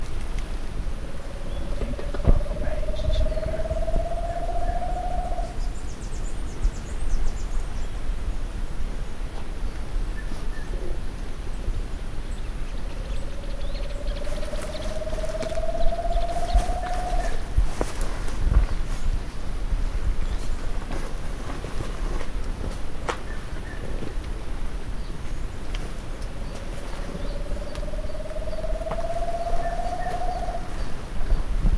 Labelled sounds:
Undulated Antpitta (Grallaria squamigera)
- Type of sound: song
- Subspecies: squamigera
- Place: Reserva Yanacocha, Pichincha, Ecuador
- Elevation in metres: 3500
- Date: 2023-10-25 06:17